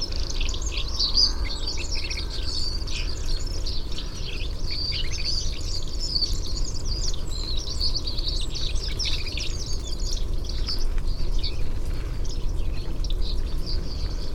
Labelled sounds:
Corn Bunting (Emberiza calandra)